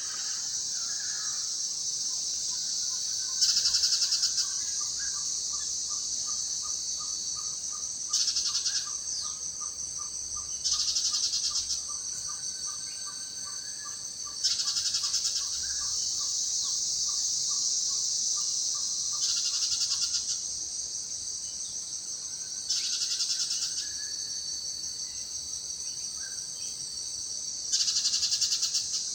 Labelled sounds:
Tawny-faced Gnatwren (Microbates cinereiventris)
- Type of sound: call